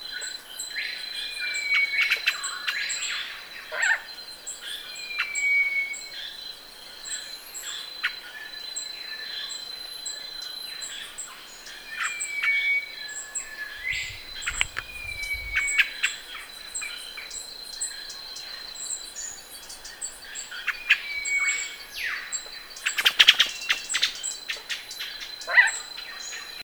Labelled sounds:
Island Thrush (Turdus poliocephalus)
- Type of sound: call